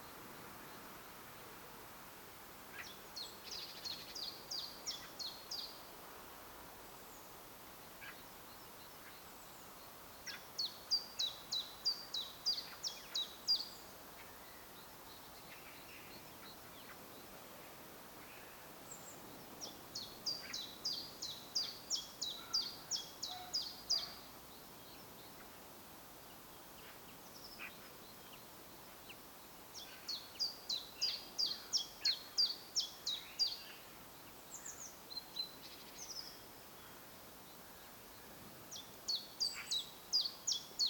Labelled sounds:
Common Chiffchaff (Phylloscopus collybita)